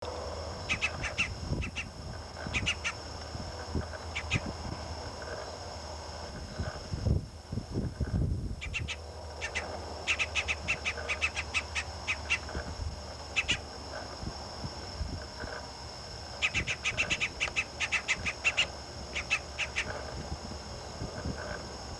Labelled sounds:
Yellow-rumped Marshbird (Pseudoleistes guirahuro)
- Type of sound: alarm call
- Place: Hidráulica, Capão do Leão, Rio Grande do Sul, Brazil
- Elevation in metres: 0
- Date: 2007-05-01 14:58
- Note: Sentinela alarmando o bando de 6 indivíduos, que forrageia alimento no solo